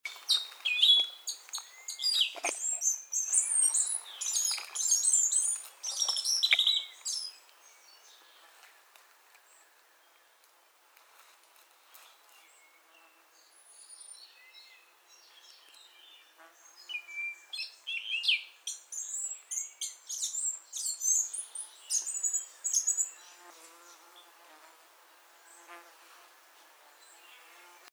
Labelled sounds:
Andean Slaty Thrush (Turdus nigriceps)
- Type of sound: song
- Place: 'Siberia' NE of Empalme, Santa Cruz dept., Bolivia
- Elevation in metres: 2600
- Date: 2008-09-11 10:00
- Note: Natural song in understory of humid cloudforest